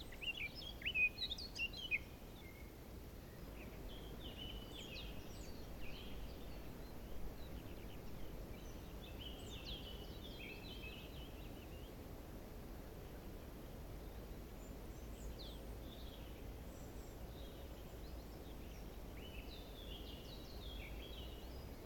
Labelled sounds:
Eurasian Blackcap (Sylvia atricapilla)
- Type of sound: song